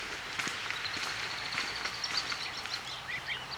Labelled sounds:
Alpine Swift (Tachymarptis melba)
- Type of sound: flight call
- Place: Rogliano, Haute-Corse, Corse, France
- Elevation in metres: 0
- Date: 2023-05-03 09:00